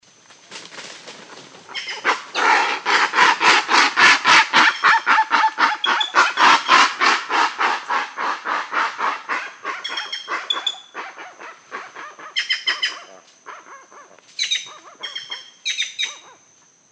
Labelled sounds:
White-crested Guan (Penelope pileata)
- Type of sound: call
- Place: Serra dos Carajás, PA, Brazil
- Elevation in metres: 600
- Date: 2006-01-22 15:00
- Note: Raucous calls from (I think) two birds